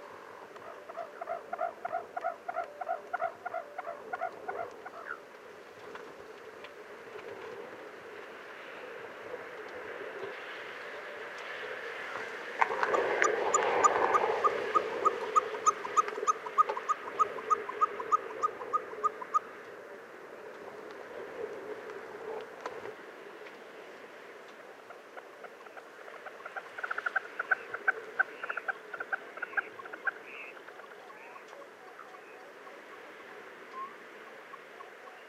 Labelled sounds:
Least Seedsnipe (Thinocorus rumicivorus)